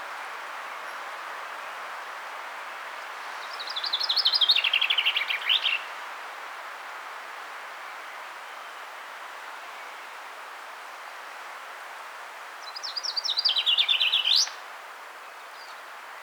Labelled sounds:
Common Chaffinch (Fringilla coelebs)
- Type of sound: song